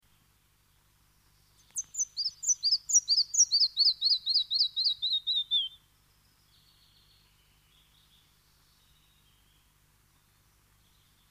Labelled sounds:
Red-breasted Flycatcher (Ficedula parva)
- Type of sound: song
- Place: Munkängarna, Kinnekulle, Västergötland, Sweden
- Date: 1976-06-13
- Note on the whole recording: Not same male as XC27473